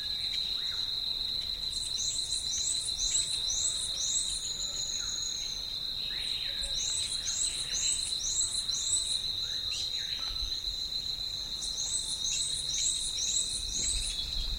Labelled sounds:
Bananaquit (Coereba flaveola)
- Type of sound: song